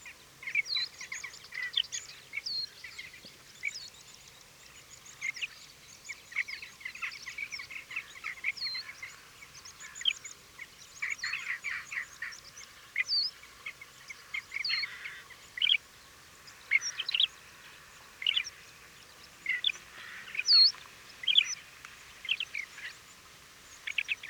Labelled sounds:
Iberian Grey Shrike (Lanius meridionalis)